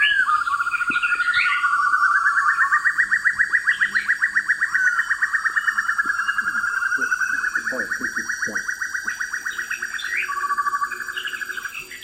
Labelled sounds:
Banded Broadbill (Eurylaimus javanicus)
- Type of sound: call, song
- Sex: female, male
- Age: adult, uncertain
- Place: Mersing District (near Kahang), Johor, Malaysia
- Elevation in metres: 60
- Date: 2020-06-05 09:40